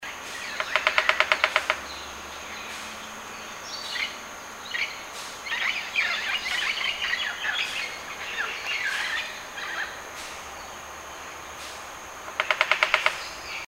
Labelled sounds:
Velasquez's Woodpecker (Melanerpes santacruzi)
- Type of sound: drumming
- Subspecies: dubius
- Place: Tikal National Park, Peten, Guatemala
- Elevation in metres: 240
- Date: 2013-03-10 11:30
- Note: Bird drumming into a dead snag